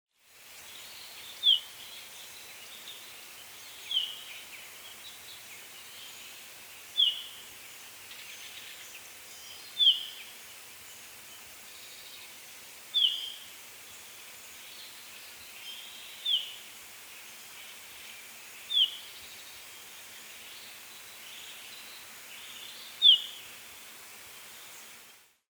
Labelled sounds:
Olive Warbler (Peucedramus taeniatus)
- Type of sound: call
- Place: Rustler Park/Barfoot Park Junction, Chiricahua Mtns, Arizona, United States
- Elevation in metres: 2600
- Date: 2012-08-11 08:31